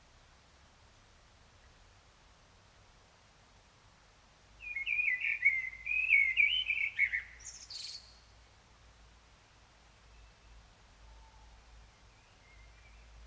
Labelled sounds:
Common Blackbird (Turdus merula)
- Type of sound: song